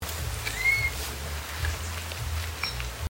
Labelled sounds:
Jamaican Pewee (Contopus pallidus)
- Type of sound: call
- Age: adult
- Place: Mulleth Hall, Portland Parish, Jamaica
- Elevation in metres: 800
- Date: 2024-02-12 10:30
- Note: About 15m away in coffee plantation